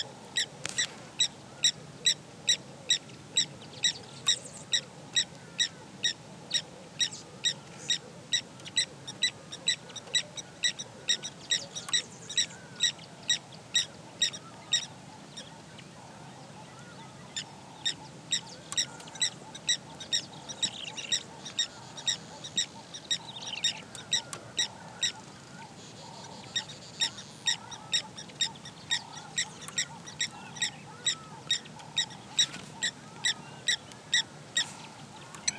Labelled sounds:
Blacksmith Lapwing (Vanellus armatus)
- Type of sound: call
- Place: Elandsvlei, Gauteng Province, South Africa
- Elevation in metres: 1700
- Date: 2014-09-13 07:40